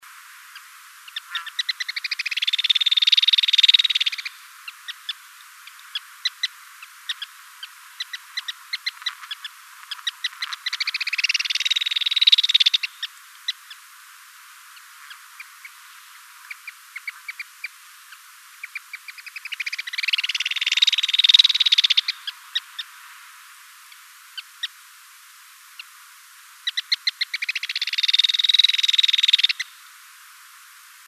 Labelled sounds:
Buff-breasted Earthcreeper (Upucerthia validirostris)
- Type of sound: song
- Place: Sierra de Santa Victoria, Salta, Argentina
- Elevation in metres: 4500
- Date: 2006-12-07 13:44
- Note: Response to playback. Lots of wind noise filtered out